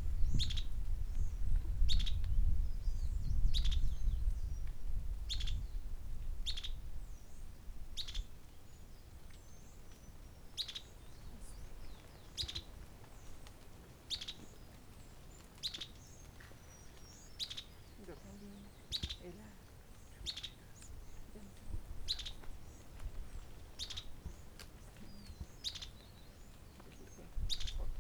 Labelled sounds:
White-throated Tyrannulet (Mecocerculus leucophrys)